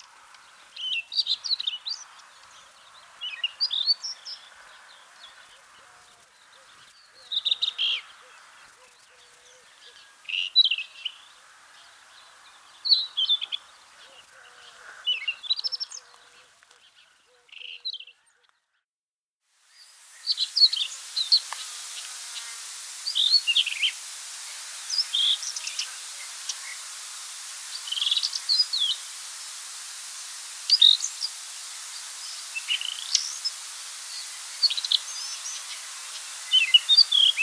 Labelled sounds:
Rufous-tailed Scrub Robin (Cercotrichas galactotes)
- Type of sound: song